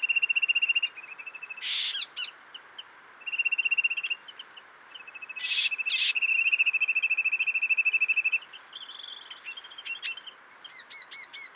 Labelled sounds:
Corsican Nuthatch (Sitta whiteheadi)